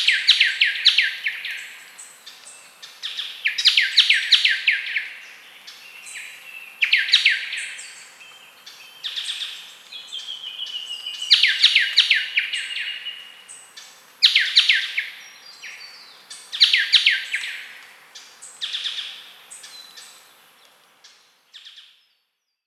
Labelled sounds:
White-cheeked Honeyeater (Phylidonyris niger)